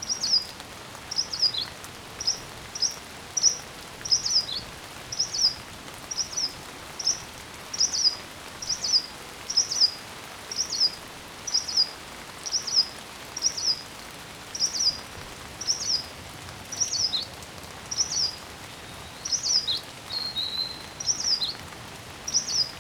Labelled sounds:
Davison's Leaf Warbler (Phylloscopus intensior)
- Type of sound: call